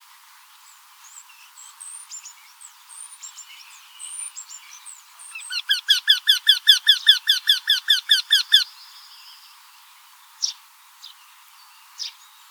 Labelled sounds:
Eurasian Wryneck (Jynx torquilla)
- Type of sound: song
- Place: Augsburg, Bavarian Swabia, Bavaria, Germany
- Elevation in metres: 500
- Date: 2013-05-08 10:30
- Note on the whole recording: at the edge of mixed forest -- bird was perched in an old fruit tree